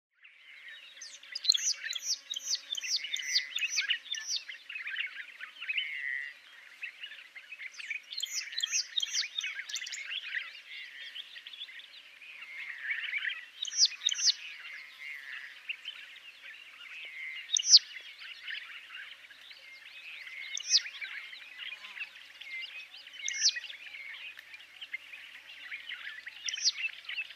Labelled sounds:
Red-fronted Prinia (Prinia rufifrons)
- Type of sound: song
- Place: Near Lembeni, Kilimanjaro, Tanzania
- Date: 2019-10-31 10:00